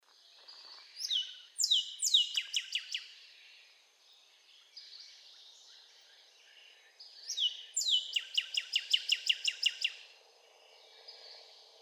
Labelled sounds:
Northern Cardinal (Cardinalis cardinalis)
- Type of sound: song
- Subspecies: affinis
- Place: Minas Nuevas, Álamos, Sonora, Mexico
- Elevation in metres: 400
- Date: 2018-07-26 05:21
- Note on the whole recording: song at dawn